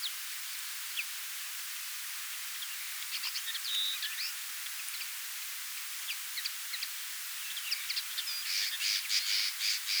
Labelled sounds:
Common Linnet (Linaria cannabina)